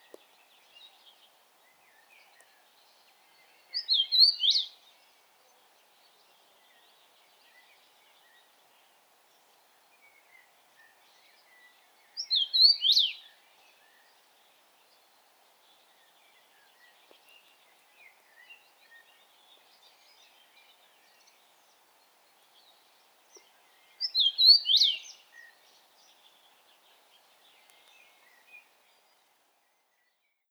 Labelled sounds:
Common Rosefinch (Carpodacus erythrinus)
- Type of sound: song